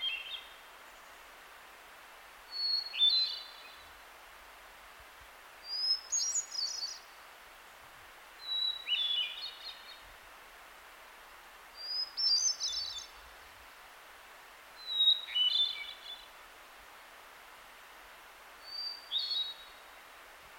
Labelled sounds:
Hermit Thrush (Catharus guttatus)
- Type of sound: song